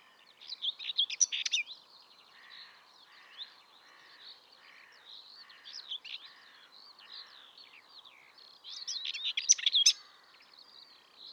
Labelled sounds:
Common Whitethroat (Curruca communis)
- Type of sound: song